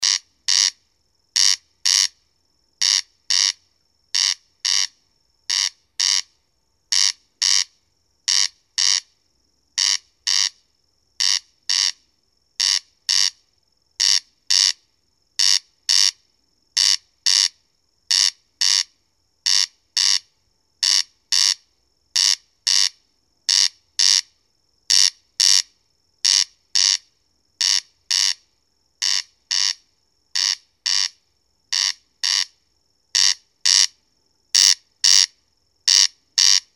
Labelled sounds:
Corn Crake (Crex crex)
- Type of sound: song
- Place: Vaage, Sandsöy, Möre og Romsdal, Norway
- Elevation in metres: 20
- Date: 2011-05-08